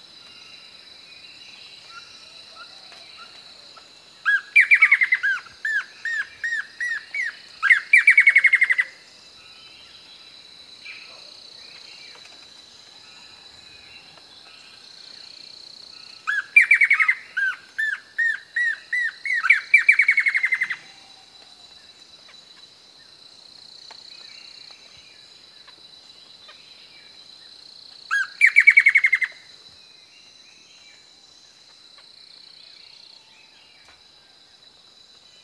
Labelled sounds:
Blackish Antbird (Cercomacroides nigrescens)